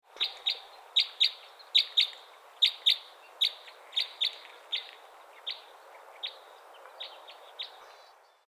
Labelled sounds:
Red Crossbill (Loxia curvirostra)
- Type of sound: flight call
- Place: Gmina Lipowiec Kościelny, Mława County, Masovian Voivodeship, Poland
- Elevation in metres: 160
- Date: 2014-02-14 12:30